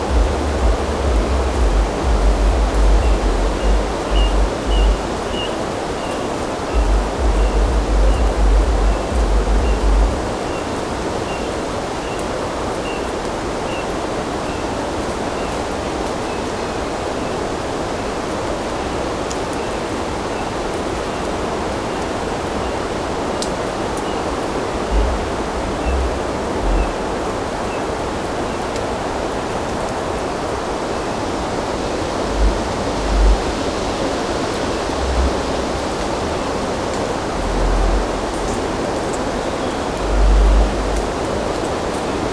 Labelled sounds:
Eurasian Dotterel (Charadrius morinellus)
- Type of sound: flight call, nocturnal flight call
- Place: Slyudyansky District, Buryatia, Russian Federation
- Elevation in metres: 500
- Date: 2019-06-20 05:00